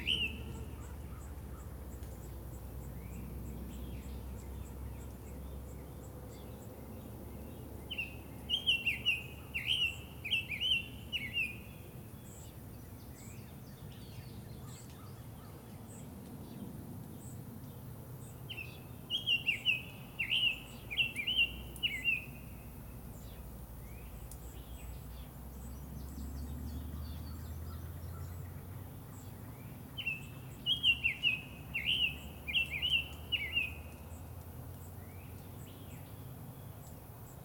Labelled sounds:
Summer Tanager (Piranga rubra)
- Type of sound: song